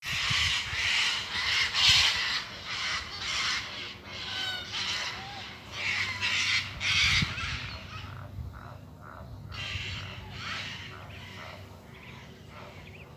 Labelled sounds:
Sulphur-crested Cockatoo (Cacatua galerita)
- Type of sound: call
- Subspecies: fitzroyi
- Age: adult
- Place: Charles Darwin University, Darwin Municipality, Northern Territory, Australia
- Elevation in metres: 10
- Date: 2021-11-04 07:21